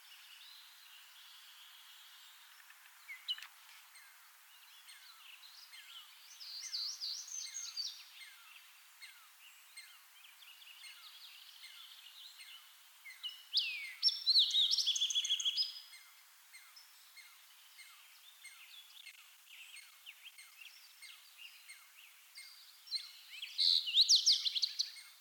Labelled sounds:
Thick-billed Fox Sparrow (Passerella megarhyncha)
- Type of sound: song